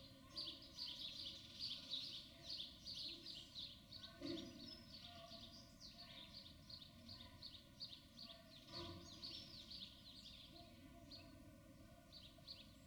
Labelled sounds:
House Sparrow (Passer domesticus)